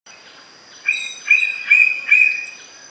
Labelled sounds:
Blond-crested Woodpecker (Celeus flavescens)
- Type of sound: song
- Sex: male
- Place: Foz do Iguaçu, Foz do Iguaçu, Paraná, Brazil
- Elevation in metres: 180
- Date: 2017-09-23 08:44